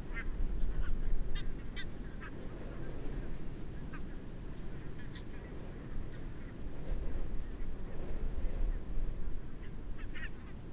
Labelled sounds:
Barnacle Goose (Branta leucopsis)